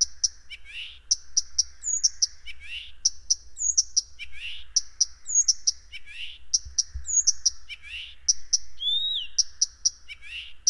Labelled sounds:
Blyth's Reed Warbler (Acrocephalus dumetorum)